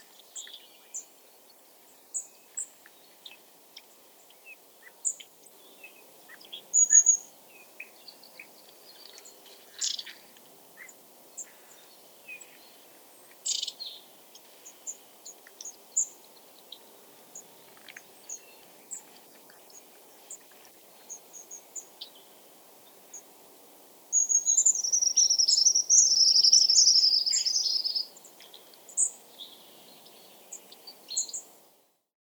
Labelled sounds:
Long-tailed Tit (Aegithalos caudatus)
- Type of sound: song